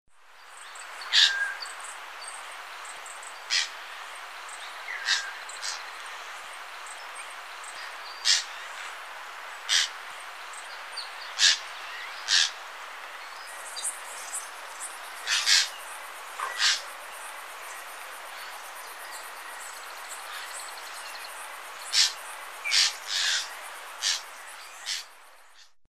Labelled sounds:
Beautiful Jay (Cyanolyca pulchra)
- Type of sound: call
- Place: Pichincha: Tandayapa ridge 3 km SSW Tandayapa, Ecuador
- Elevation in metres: 1750
- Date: 1998-05-23